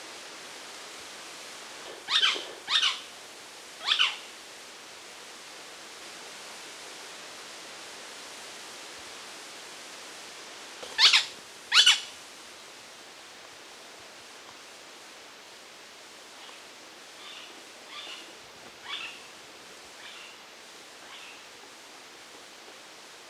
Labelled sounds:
Ochre-backed Woodpecker (Celeus ochraceus)
- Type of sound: call, drumming
- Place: Rio Araguaia, Parque Estadual do Cantão, Pium, Tocantins, Brazil
- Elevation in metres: 170
- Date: 1999-09-22 11:35
- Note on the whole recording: DCB 280-15, natural and after play-back